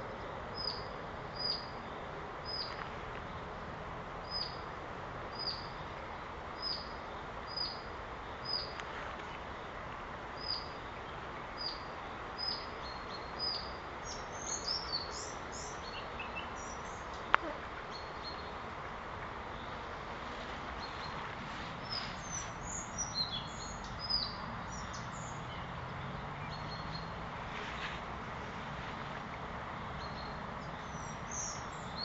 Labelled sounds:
Collared Flycatcher (Ficedula albicollis)